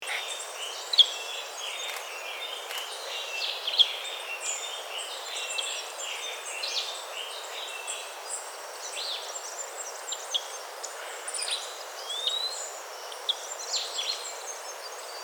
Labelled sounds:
Long-tailed Silky-flycatcher (Ptiliogonys caudatus)
- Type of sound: call
- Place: Sendero Los Quetzales, Chiriqui Province, Panama
- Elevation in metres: 2350
- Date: 2009-03-23 10:20